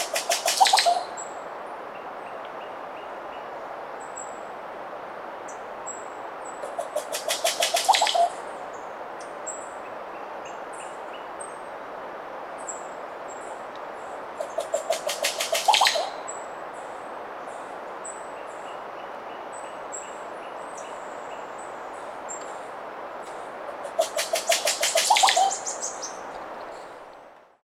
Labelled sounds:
Russet-backed Oropendola (Psarocolius angustifrons)